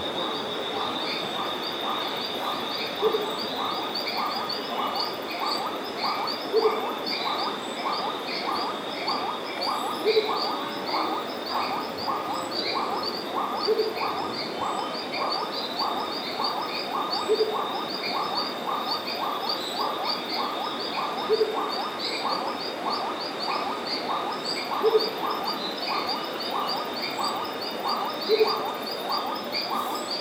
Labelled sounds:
Amazonian Motmot (Momotus momota)
- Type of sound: song